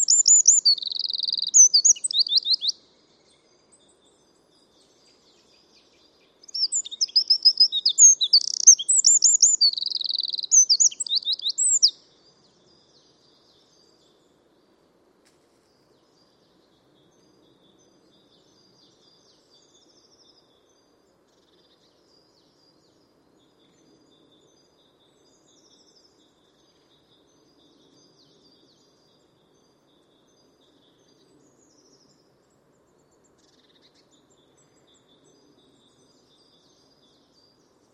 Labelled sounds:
Eurasian Wren (Troglodytes troglodytes)
- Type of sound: song